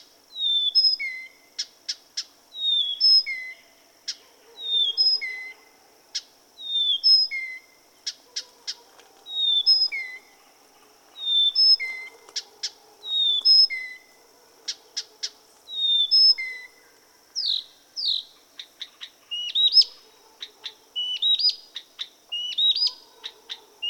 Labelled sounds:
Blyth's Reed Warbler (Acrocephalus dumetorum)